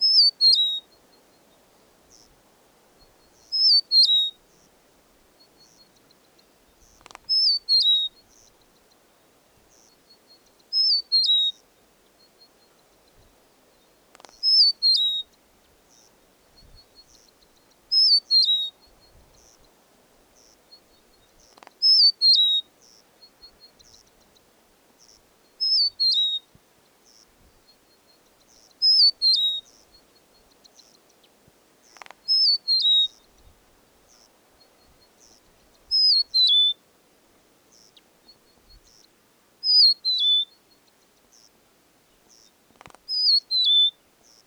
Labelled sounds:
Rufous-naped Lark (Mirafra africana)
- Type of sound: call